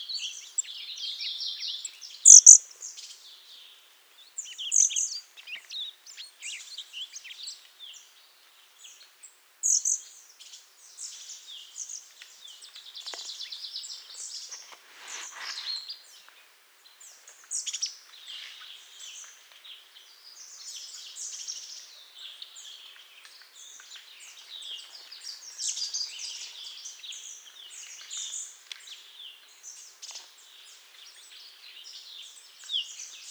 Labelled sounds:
Mexican Chickadee (Poecile sclateri)
- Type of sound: call